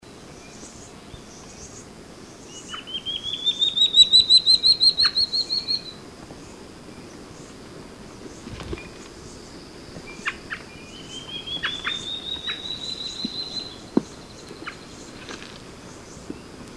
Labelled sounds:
Crescent-faced Antpitta (Grallaricula lineifrons)
- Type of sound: song
- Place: Carchi: Cerro Mongus, Ecuador
- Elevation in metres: 3300
- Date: 1992-03-14